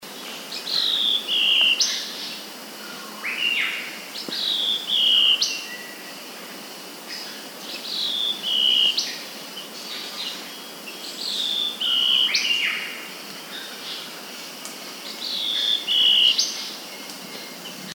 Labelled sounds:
Yellow-breasted Boatbill (Machaerirhynchus flaviventer)
- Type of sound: call?
- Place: Varirata National Park, National Capital District, Papua New Guinea
- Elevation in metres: 800
- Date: 2007-07-02 12:16
- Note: Not seen, ID by Mike Catsis